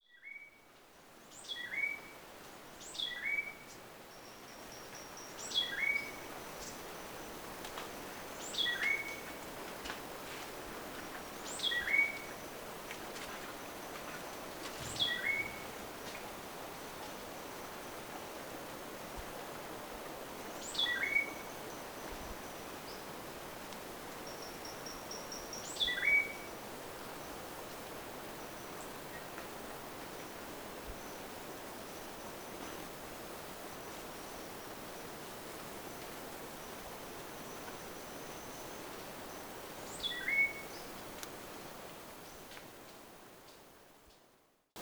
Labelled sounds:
Grey-breasted Wood Wren (Henicorhina leucophrys)
- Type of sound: call
- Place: Reserva Natural río Ñambí, Vereda el Barro, Altaquer, Barbacoas, Nariño., Colombia
- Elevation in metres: 1100
- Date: 2014-02-01 11:53